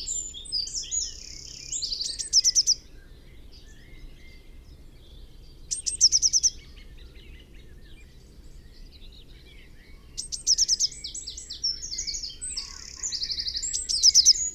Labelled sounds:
Great Tit (Parus major)
- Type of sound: call